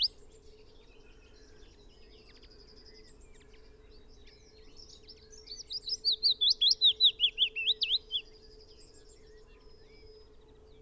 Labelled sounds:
Willow Warbler (Phylloscopus trochilus)
- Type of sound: song